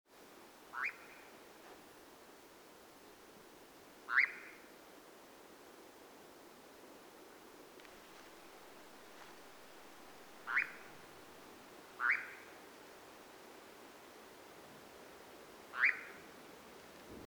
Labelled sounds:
European Nightjar (Caprimulgus europaeus)
- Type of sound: call
- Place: Mohemmet, Skallhult, Brevik Västergötland, Sweden
- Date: 2010-07-22 22:35